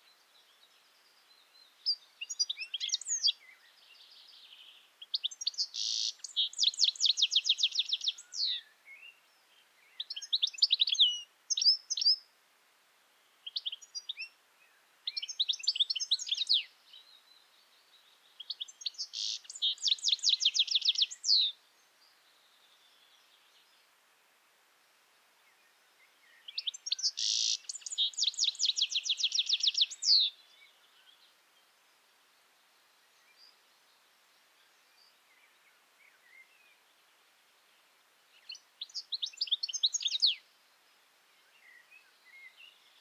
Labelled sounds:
European Goldfinch (Carduelis carduelis)